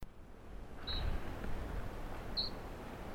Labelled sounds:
Canyon Wren (Catherpes mexicanus)
- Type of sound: call
- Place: Sluice Boxes SP, Cascade County, Montana, United States
- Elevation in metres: 1200
- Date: 2016-03-26 12:40